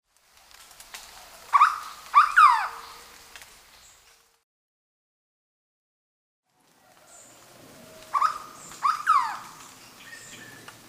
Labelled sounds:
Hooded Berryeater (Carpornis cucullata)
- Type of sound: song
- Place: São José dos Pinhais, São José dos Pinhais, Paraná, Brazil
- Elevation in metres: 950
- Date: 2015-03-10 08:00
- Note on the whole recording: Intervals between first song and remaining voices was edited